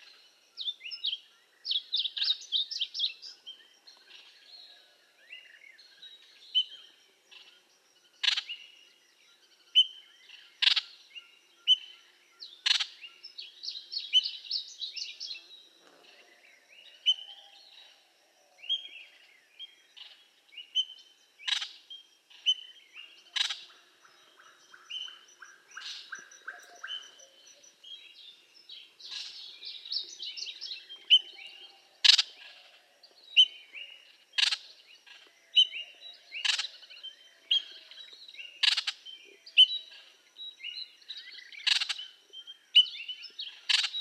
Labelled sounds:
Varied Bunting (Passerina versicolor)
- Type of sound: song